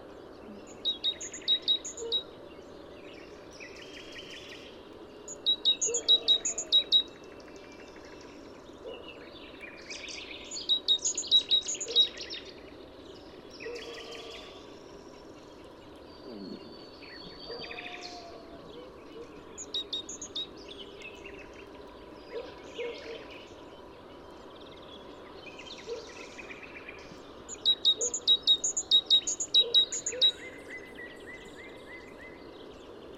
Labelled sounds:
Great Tit (Parus major)
- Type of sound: song